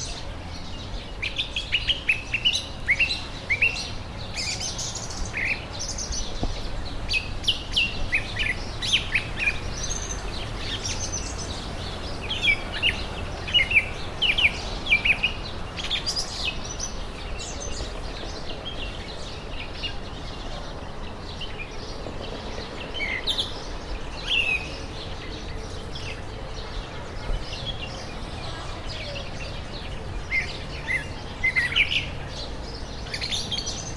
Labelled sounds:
Song Thrush (Turdus philomelos)
- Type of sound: song